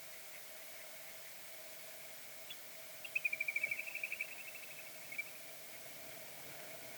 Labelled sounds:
Little Grebe (Tachybaptus ruficollis)
- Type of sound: call
- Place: Tacumshin Lake (East End), County Wexford, Ireland
- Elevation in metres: 0
- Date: 2024-02-18 06:00